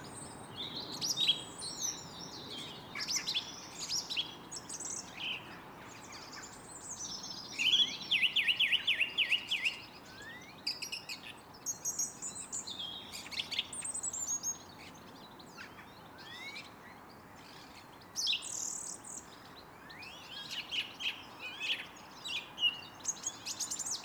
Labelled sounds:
Song Thrush (Turdus philomelos)